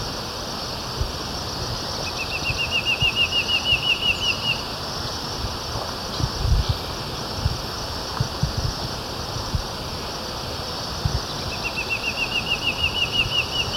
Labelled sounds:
Yellow-cheeked Becard (Pachyramphus xanthogenys)
- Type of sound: song